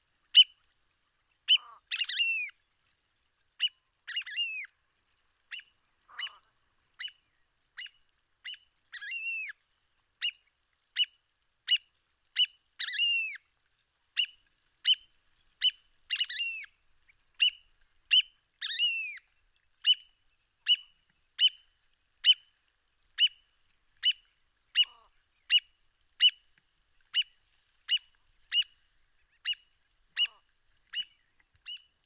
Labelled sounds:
American Oystercatcher (Haematopus palliatus)
- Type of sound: alarm call